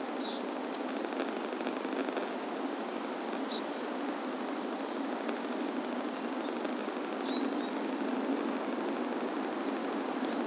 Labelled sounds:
Yellowhammer (Emberiza citrinella)